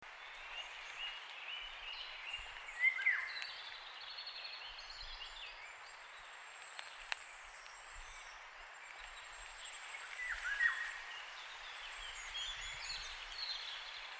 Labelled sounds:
Eurasian Golden Oriole (Oriolus oriolus)
- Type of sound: song
- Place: Albufeira de Pisões, Aldeia Nova, Montalegre, Vila Real, Portugal
- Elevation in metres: 900
- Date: 2016-05-28 18:59